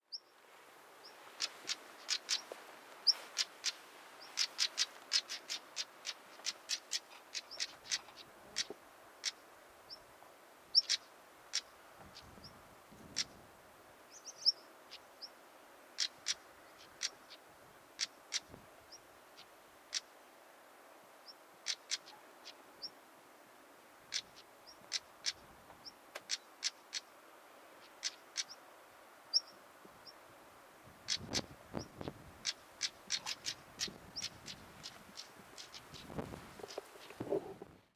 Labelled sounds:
European Stonechat (Saxicola rubicola)
- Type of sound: call
- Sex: male
- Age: adult
- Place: Melmore Head, Ireland
- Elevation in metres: 10
- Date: 2020-07-10 09:30
- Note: Calls from male perched at close range; recently fledged juvenile nearby. High pass filter (12db, 500Hz) applied